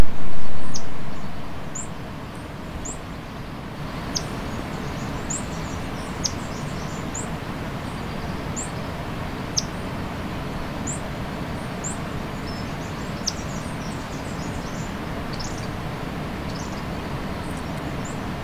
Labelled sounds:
Kalinowski's Chat-Tyrant (Silvicultrix spodionota)
- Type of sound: song
- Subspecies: spodionota
- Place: Muñamachay, La Paz, BO, Bolivia
- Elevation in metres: 3455
- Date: 2006-10-03 06:13
- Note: track T1158. Habitat: Cloudforest. Weather: Cold, overcast. Perch height: 1m. Distance to observer: 15m. Id-ed by: Voice. Sex of main vocalizer: M?. Number vocalizing: 1